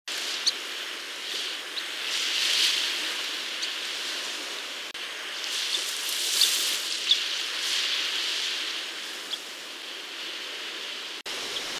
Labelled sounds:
Sanderling (Calidris alba)
- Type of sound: alarm call, flight call
- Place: Nowy Dwór Gdański County, Pomeranian Voivodeship, Poland
- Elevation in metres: 0
- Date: 2013-09-05 17:00
- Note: 3 different birds taking off